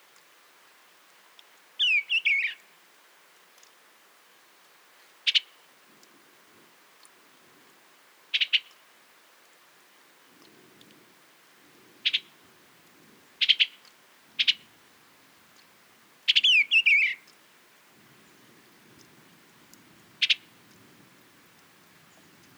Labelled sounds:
Eastern Bluebird (Sialia sialis)
- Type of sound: call